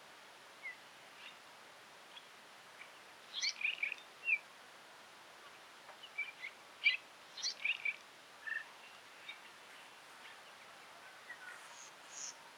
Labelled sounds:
Red-rumped Swallow (Cecropis daurica)
- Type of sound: call